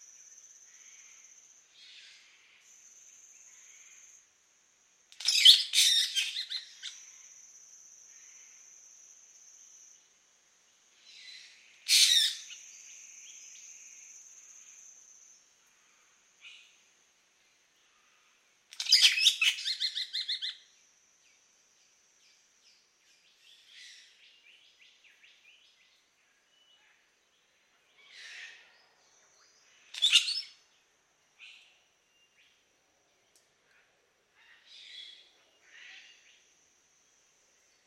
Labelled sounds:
Tooth-billed Bowerbird (Scenopoeetes dentirostris)
- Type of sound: song